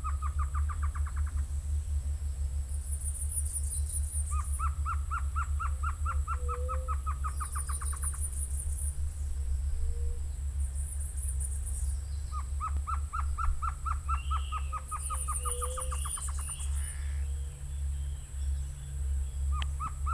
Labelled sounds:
Great Antshrike (Taraba major)
- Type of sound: song